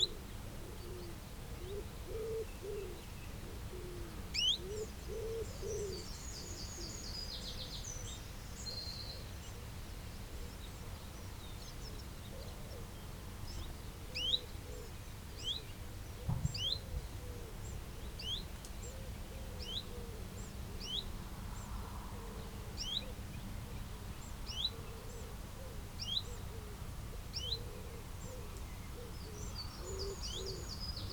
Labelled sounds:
Common Chiffchaff (Phylloscopus collybita)
- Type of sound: call